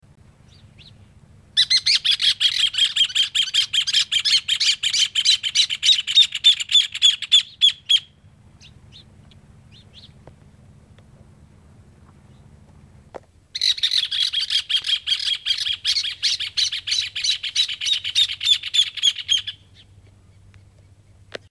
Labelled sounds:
Rufous Hornero (Furnarius rufus)
- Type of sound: song
- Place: Pão de Açúcar, Alagoas, Brazil
- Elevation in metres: 90
- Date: 2013-02-05 08:00